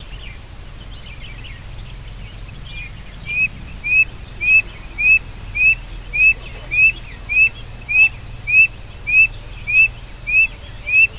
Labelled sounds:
Painted Bush Quail (Perdicula erythrorhyncha)
- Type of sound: song
- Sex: male
- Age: adult
- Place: Panchgani, Satara, Maharashtra, India
- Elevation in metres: 1275
- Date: 2020-09-02 17:03
- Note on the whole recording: Habitat- Mainly Grassland. Habitat also consists of strawberry farms. Weather- Partially cloudy, no rains Recording Equipment - Mobile Primarily bird was identified by its song. We followed song and heard more counter calling songs. Two pairs seen one in farms and other in grassland. And one was heard from surrounding area